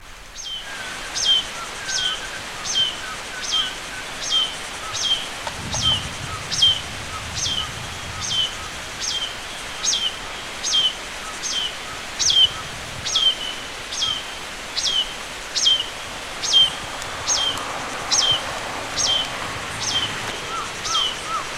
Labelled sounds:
Hooded Mountain Tanager (Buthraupis montana)
- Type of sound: dawn song
- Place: Huacamayos ridge, Napo, Ecuador
- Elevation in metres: 2000
- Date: 2006-02-13 05:30
- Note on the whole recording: ID certainty 90%. (Archiv. tape 191 side A track 41 seq. A)